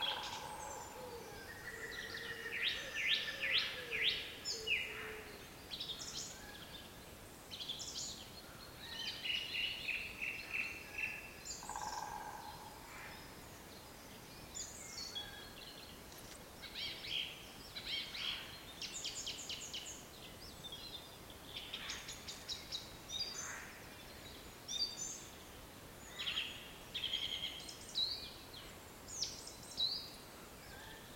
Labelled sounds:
Song Thrush (Turdus philomelos)
- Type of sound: song